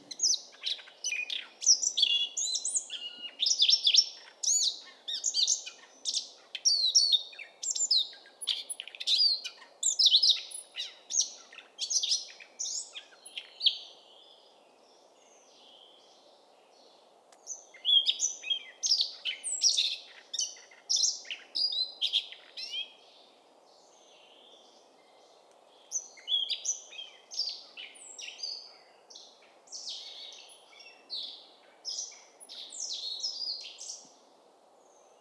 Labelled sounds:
Siberian Rubythroat (Calliope calliope)
- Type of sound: song
- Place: Mirnoye, Turukhansky District, Krasnoyarsk Krai, Russian Federation
- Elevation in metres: 20
- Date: 2017-06-02 04:00